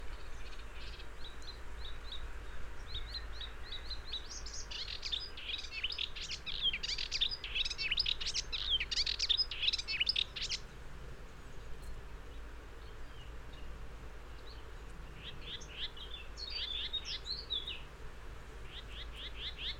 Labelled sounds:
Melodious Warbler (Hippolais polyglotta)
- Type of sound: song
- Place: Makegembos, Schelderode, Merelbeke - Belgium, Belgium
- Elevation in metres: 30
- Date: 2017-05-25 18:47